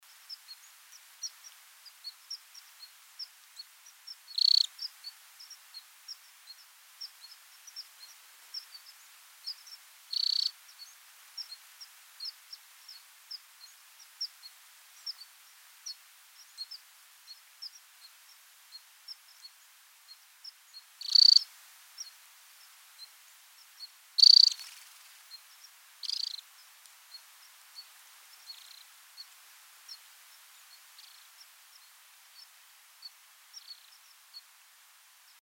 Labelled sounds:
Temminck's Stint (Calidris temminckii)
- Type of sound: call
- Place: Sorsele, Västerbottens län, Sweden
- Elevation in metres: 800
- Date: 2015-07-17 20:30